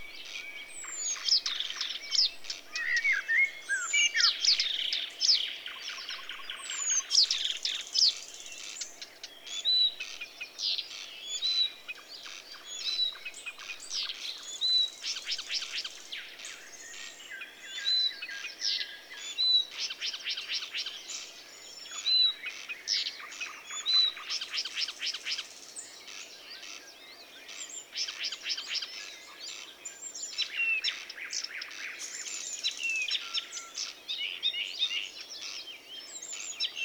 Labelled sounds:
Blyth's Reed Warbler (Acrocephalus dumetorum)